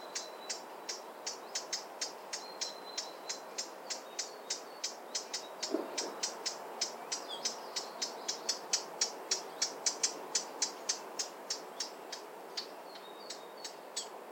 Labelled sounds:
Eurasian Blackcap (Sylvia atricapilla)